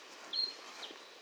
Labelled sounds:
Thrush Nightingale (Luscinia luscinia)
- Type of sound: call
- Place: Sääre, Saaremaa Parish, Saare maakond, Estonia
- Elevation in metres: 0
- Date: 2020-07-10 06:00